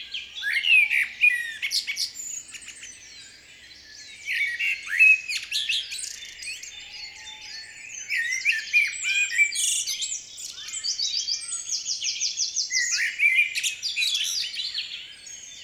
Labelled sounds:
Common Blackbird (Turdus merula)
- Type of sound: song